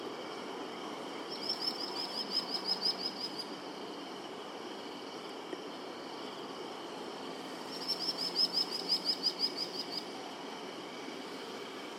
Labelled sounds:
Common Sandpiper (Actitis hypoleucos)
- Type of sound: call
- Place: Bizana (near Port Edward), Ugu District Municipality, KwaZulu-Natal, South Africa
- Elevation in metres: 10
- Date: 2018-03-25 07:00
- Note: Two calls from a sandpiper that had just come in to roost and had just landed on a rock on the river's edge after dark in late summer